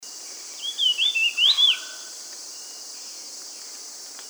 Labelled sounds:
Cream-throated White-eye (Zosterops atriceps)
- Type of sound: song
- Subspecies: fuscifrons
- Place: north of Weda Resort, Central Halmahera, North Maluku (approx location), Indonesia
- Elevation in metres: 120
- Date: 2014-08-26 12:05
- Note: Single song phrase (given infrequently)